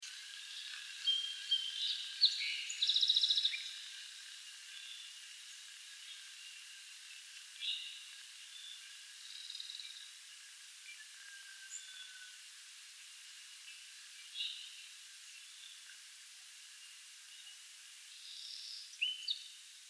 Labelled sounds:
Song Sparrow (Melospiza melodia)
- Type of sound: song
- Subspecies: rivularis
- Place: San Ignacio Oasis, Mulegé Municipality, Baja California Sur, Mexico
- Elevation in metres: 100
- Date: 2021-04-23 05:48